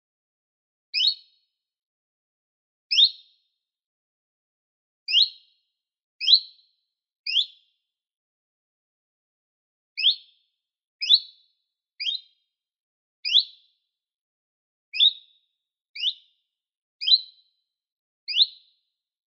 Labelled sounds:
Common Chiffchaff (Phylloscopus collybita)
- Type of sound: call
- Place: Gmina Kosakowo, pucki, pomorskie, Poland
- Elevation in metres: 0
- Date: 2017-10-01 15:30